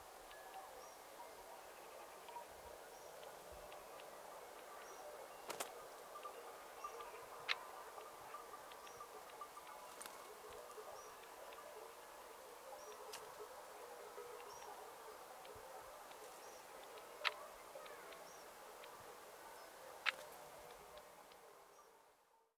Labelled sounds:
Bluethroat (Luscinia svecica)